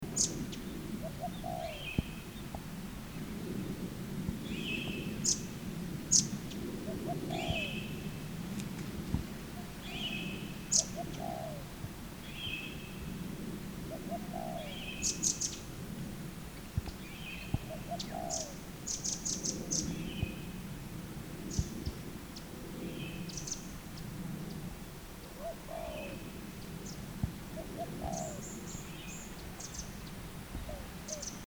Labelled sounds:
Burmese Nuthatch (Sitta neglecta)
- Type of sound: call
- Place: Andong Bor Community Forest, Oddar Meanchey Province, Cambodia
- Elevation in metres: 60
- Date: 2010-11-05 16:00